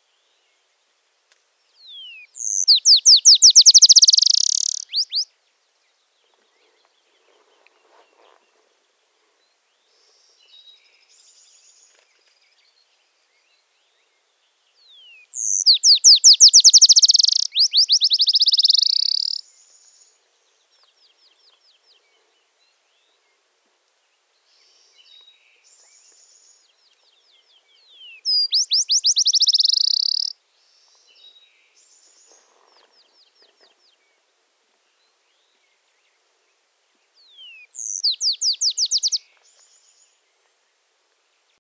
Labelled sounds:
Black-chinned Sparrow (Spizella atrogularis)
- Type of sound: song